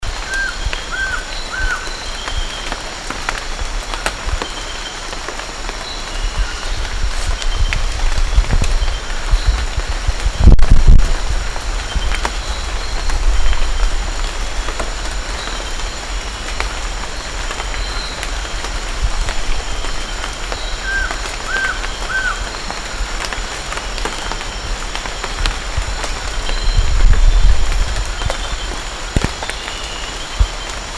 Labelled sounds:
Black-throated Trogon (Trogon rufus)
- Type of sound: song
- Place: La Selva Biological Station, Sarapiqui, Heredia, Costa Rica
- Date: 2009-07-07 5:38